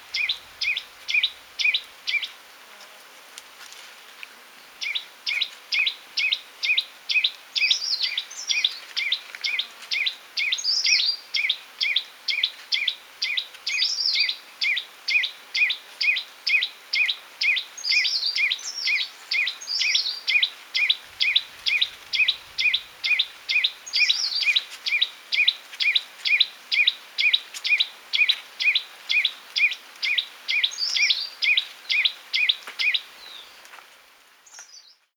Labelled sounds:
Hill Prinia (Prinia superciliaris)
- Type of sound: song